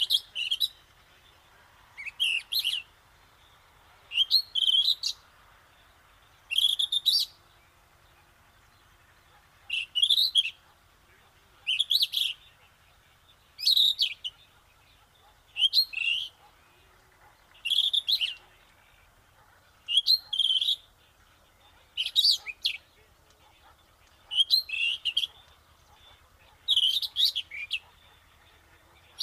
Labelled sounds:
Rufous-tailed Scrub Robin (Cercotrichas galactotes)
- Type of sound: song